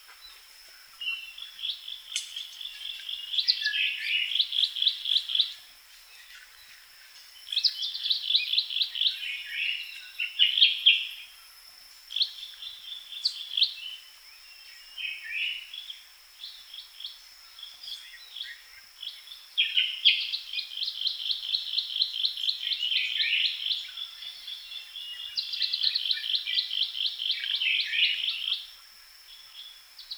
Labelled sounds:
Buff-throated Apalis (Apalis rufogularis)
- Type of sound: song